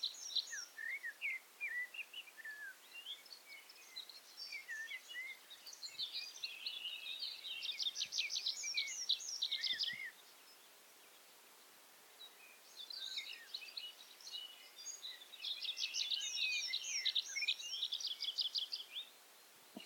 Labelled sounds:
Tree Pipit (Anthus trivialis)
- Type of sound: song